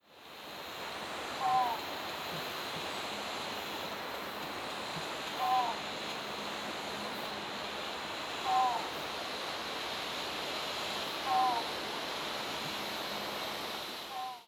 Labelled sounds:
Broad-billed Motmot (Electron platyrhynchum)
- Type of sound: song
- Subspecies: pyrrholaemum
- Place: Hotel El Puente, Villa Tunari, Cochabamba, Bolivia
- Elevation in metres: 340
- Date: 2015-09-09 08:00